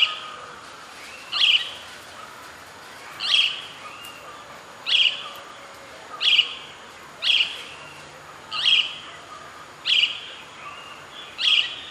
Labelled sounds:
Boat-billed Flycatcher (Megarynchus pitangua)